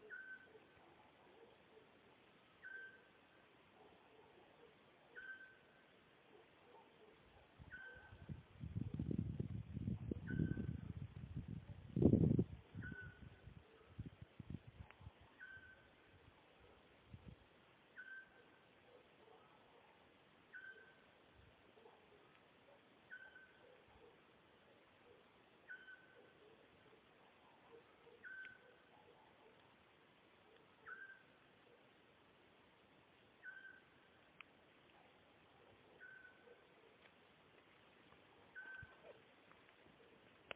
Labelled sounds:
Eurasian Scops Owl (Otus scops)
- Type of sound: call